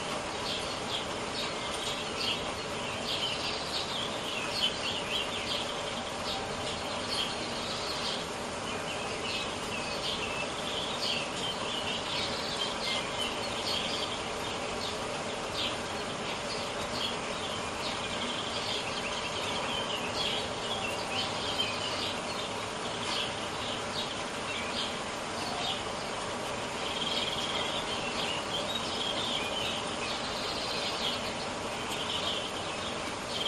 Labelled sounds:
Song Thrush (Turdus philomelos)
- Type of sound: song